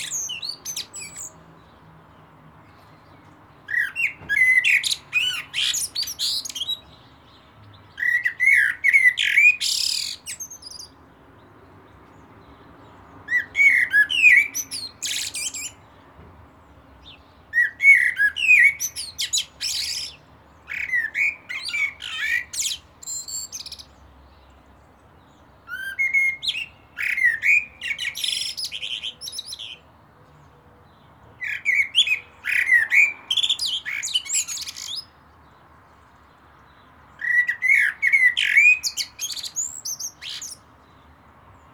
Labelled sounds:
Common Blackbird (Turdus merula)
- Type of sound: song